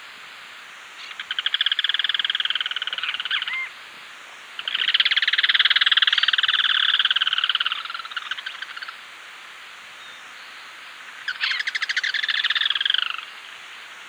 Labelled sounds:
Yellow-chinned Spinetail (Certhiaxis cinnamomeus)
- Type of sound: duet, song
- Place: Rio dos Frades, Trancoso, Bahia, Brazil
- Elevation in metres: 5
- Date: 1997-09-20 10:07
- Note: DCB 181-13b